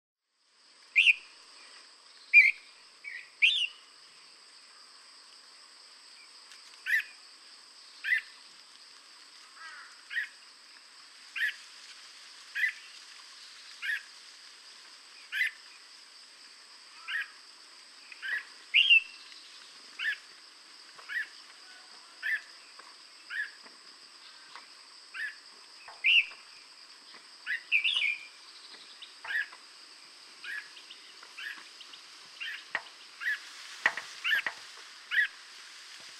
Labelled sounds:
Red-vented Bulbul (Pycnonotus cafer)
- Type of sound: song
- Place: Nameri area along the river, Assam, India
- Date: 2018-04-06 17:00